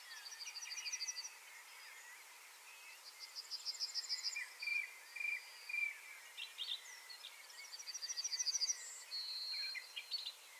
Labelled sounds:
Yellowhammer (Emberiza citrinella)
- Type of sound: song